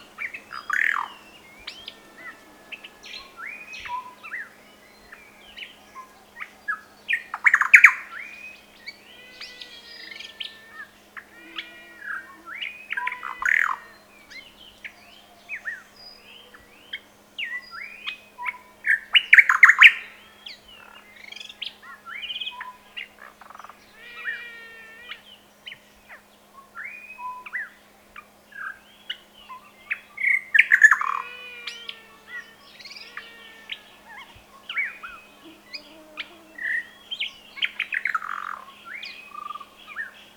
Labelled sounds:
Eastern Nicator (Nicator gularis)
- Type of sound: song